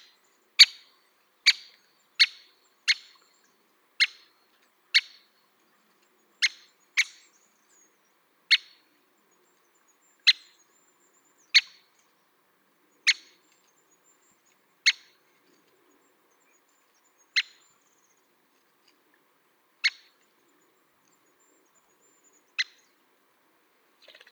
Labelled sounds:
Great Spotted Woodpecker (Dendrocopos major)
- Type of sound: call